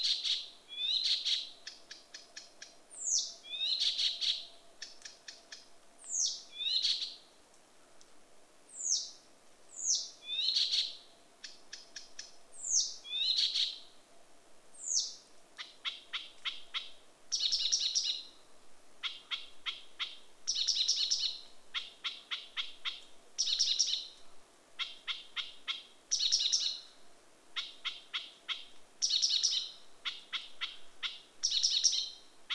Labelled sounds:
Blyth's Reed Warbler (Acrocephalus dumetorum)